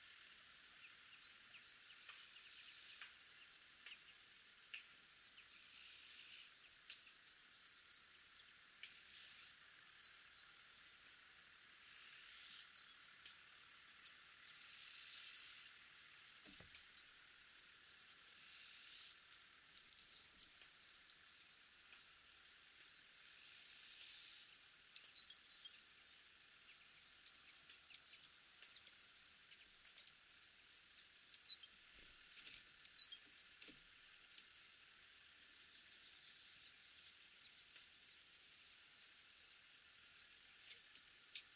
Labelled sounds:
Great Tit (Parus major)